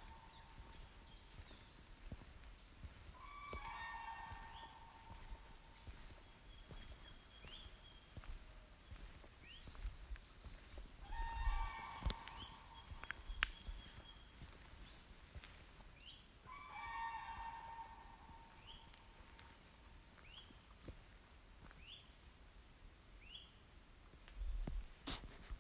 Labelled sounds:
Common Crane (Grus grus)
- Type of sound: duet